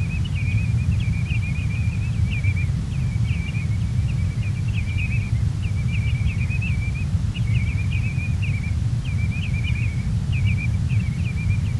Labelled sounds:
Common Redshank (Tringa totanus)
- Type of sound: nocturnal flight call